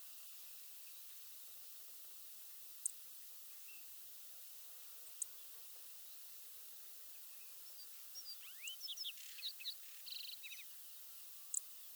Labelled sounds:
Grasshopper Sparrow (Ammodramus savannarum)
- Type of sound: call